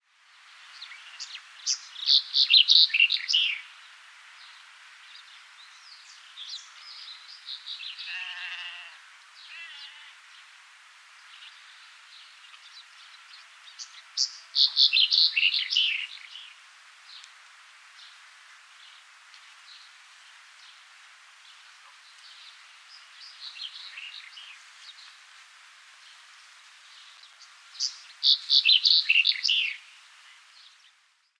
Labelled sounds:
Red-headed Bunting (Emberiza bruniceps)
- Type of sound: song
- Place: Aman Kutan, Kashkadarya Province, Uzbekistan
- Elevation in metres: 1600
- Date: 2015-05-25 10:30